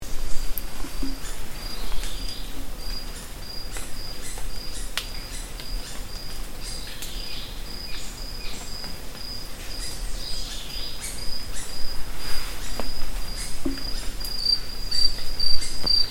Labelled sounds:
Ochre-bellied Flycatcher (Mionectes oleagineus)
- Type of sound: song
- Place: Sabanalarga, Antioquia, Colombia
- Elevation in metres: 1000
- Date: 2017-06-15 15:00
- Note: Seen and heard in understory in forest interior of premontane forest. Recording distance was almost 6 meters